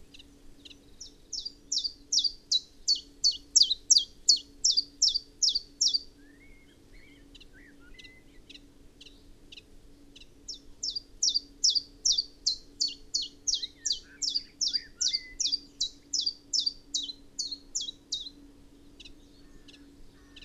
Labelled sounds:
Common Chiffchaff (Phylloscopus collybita)
- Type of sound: song